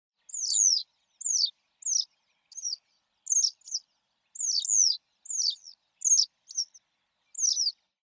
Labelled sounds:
Western Yellow Wagtail (Motacilla flava)
- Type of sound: song
- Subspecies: flava
- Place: Powiat łowicki, województwo łódzkie, Poland
- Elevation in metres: 80
- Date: 2020-05-12 11:00